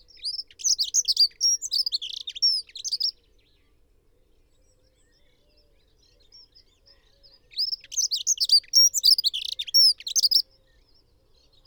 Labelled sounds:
Dunnock (Prunella modularis)
- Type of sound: song